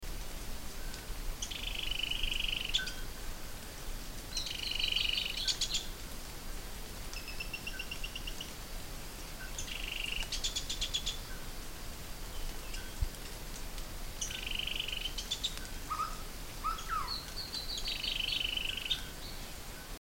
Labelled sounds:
Trilling Gnatwren (Ramphocaenus melanurus)
- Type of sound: song
- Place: Ribeirão Quati, Parque Nacional da Serra do Itajaí, Indaial, Santa Catarina, Brazil
- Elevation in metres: 600
- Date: 2009-09-23